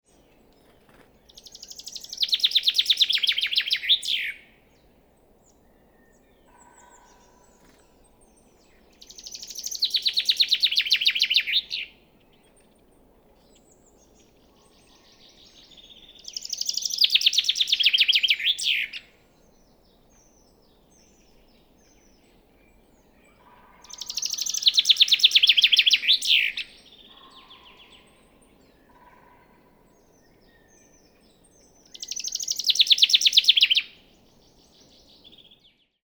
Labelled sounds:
Common Chaffinch (Fringilla coelebs)
- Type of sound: song
- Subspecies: coelebs
- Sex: male
- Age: adult
- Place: Gmina Leszno (near Leszno), Powiat warszawski zachodni, mazowieckie, Poland
- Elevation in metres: 90
- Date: 2020-03-25 06:00